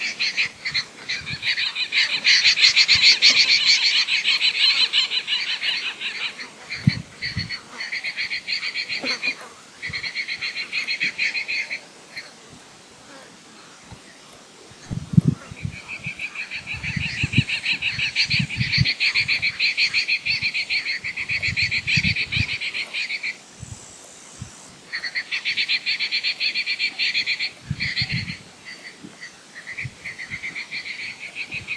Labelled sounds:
Southern Pied Babbler (Turdoides bicolor)
- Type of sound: call
- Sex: female, male
- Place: Temba, Bojanala, North West, South Africa
- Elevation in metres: 1000
- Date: 2015-03-24 15:00